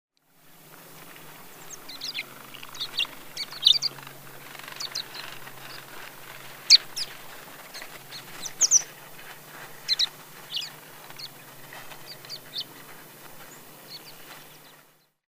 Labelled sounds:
Buff-bellied Pipit (Anthus rubescens)
- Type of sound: flight call
- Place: Dell City and agriculture area, Hudspeth County, Texas, United States
- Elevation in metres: 1100
- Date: 2017-12-21 11:42
- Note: a few